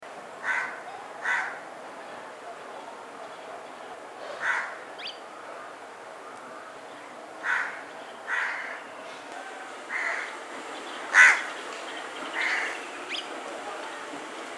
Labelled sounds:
House Crow (Corvus splendens)
- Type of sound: call
- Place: Wete, North Pemba Region, Tanzania
- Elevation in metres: 10
- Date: 2017-10-21 08:00